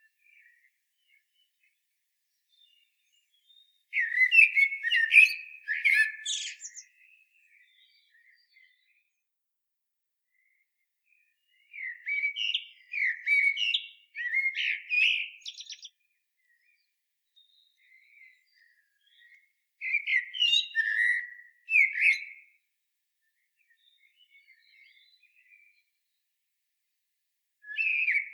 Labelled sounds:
Common Blackbird (Turdus merula)
- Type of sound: song